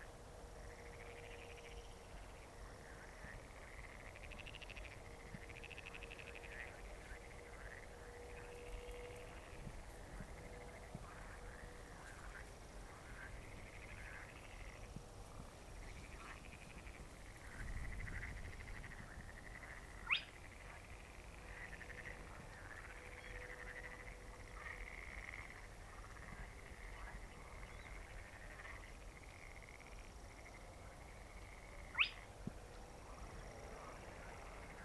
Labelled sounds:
Spotted Crake (Porzana porzana)
- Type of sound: song